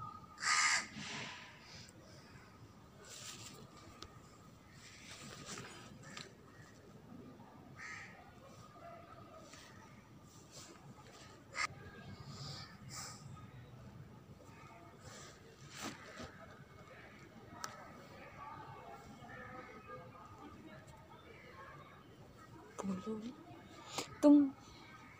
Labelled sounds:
House Crow (Corvus splendens)